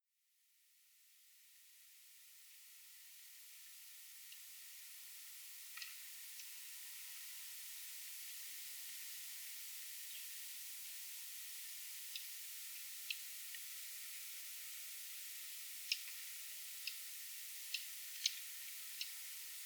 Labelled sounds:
Dusky Warbler (Phylloscopus fuscatus)
- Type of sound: alarm call, call
- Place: SYDSPISSEN, Tromsø, Troms og Finnmark, Norway
- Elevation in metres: 15
- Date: 2021-10-02 10:00
- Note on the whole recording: ZOOM F6 Telinga MK2 parabola. Half hour recording of a bird hiding in Red-Current (berries) bushes in dense shrub, nearly no sight of the bird in less than 5 mtrs. The recording is nearly all calls made within the whole session and are 32-bit float Wav-file originally filtered and turned into mp3